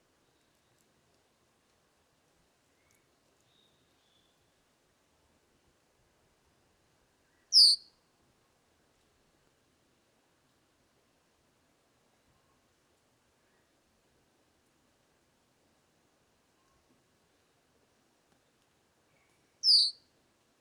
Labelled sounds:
Spotted Forktail (Enicurus maculatus)
- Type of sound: call